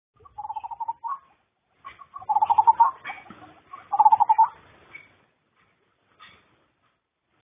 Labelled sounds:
White-breasted Waterhen (Amaurornis phoenicurus)
- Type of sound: call
- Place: Kankavli (near Lore), Sindhudurg, Maharashtra, India
- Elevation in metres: 120
- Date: 2016-01-22 14:30